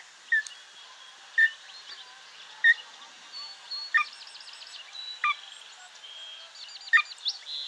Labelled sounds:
Sora (Porzana carolina)
- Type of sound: call
- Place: Iztapalapa (near Ciudad de México), Ciudad de México, Mexico
- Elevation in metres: 2200
- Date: 2021-08-20 10:30
- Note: wildtronics mono amplified Tascam Dr05 I have seen a male adult passing through, but not the bird calling, I assume it is the same..But not 100% sure